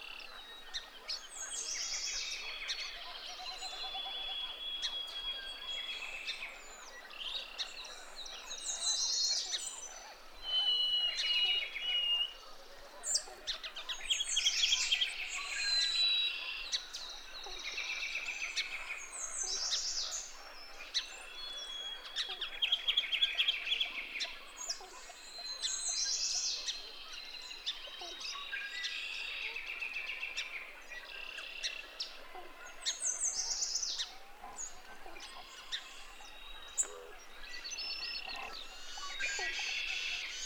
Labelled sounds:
Harris's Sparrow (Zonotrichia querula)